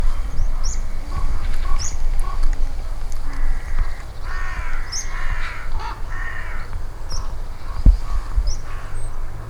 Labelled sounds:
Water Pipit (Anthus spinoletta)
- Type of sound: alarm call, flight call
- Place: Arrondissement de Foix (near Bénac), Ariège, Occitanie, France
- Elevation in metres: 550
- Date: 2021-01-01 14:00